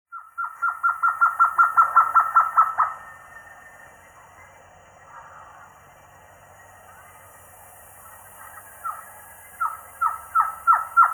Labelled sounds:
Baird's Trogon (Trogon bairdii)
- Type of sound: song
- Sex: male
- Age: juvenile
- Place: PN Carara, Costa Rica
- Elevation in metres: 30
- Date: 2023-03-08 09:00